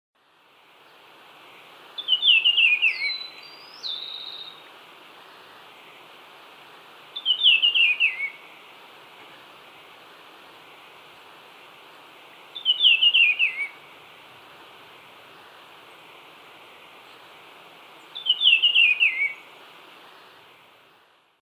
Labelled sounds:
Black-billed Peppershrike (Cyclarhis nigrirostris)
- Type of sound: song
- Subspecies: atrirostris
- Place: Pichincha: Tandayapa ridge 3 km SSW Tandayapa, Ecuador
- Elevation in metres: 1800